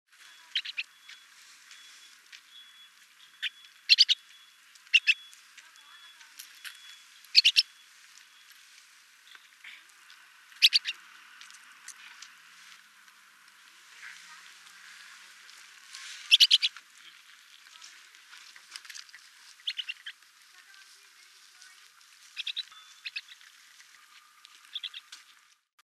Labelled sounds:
Plain Mountain Finch (Leucosticte nemoricola)
- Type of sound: call
- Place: Sela pass area, Arrunachal Pradesh, India
- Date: 2018-04-04 14:00